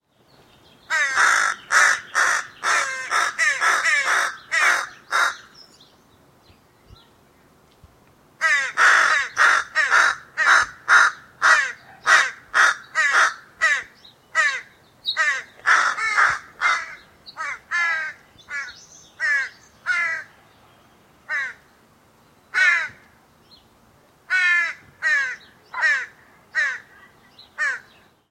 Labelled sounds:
American Crow (Corvus brachyrhynchos)
- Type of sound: call
- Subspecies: brachyrhynchos
- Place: Logan, Cache County, Utah, United States
- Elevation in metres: 1400
- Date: 2010-06-18 13:26
- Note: Adult and juvenile together. Same individuals as in XC72978